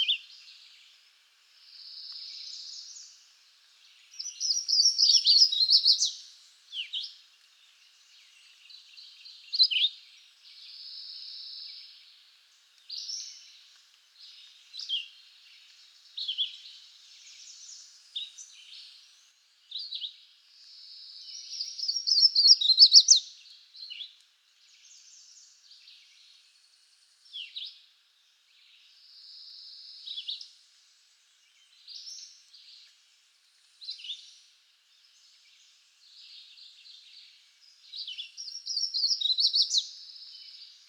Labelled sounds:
Yellow-throated Warbler (Setophaga dominica)
- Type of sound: song